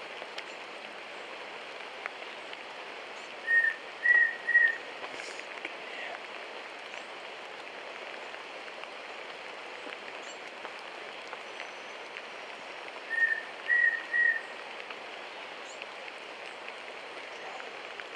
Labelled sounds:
White-bellied Antpitta (Grallaria hypoleuca)
- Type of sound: song